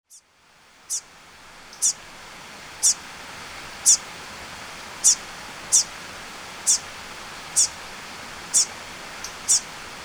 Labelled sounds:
Yellow-bellied Seedeater (Sporophila nigricollis)
- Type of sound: chamado
- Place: Estrada para Mucugê, Brazil
- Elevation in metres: 770
- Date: 2018-03-26 08:30
- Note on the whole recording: Filhote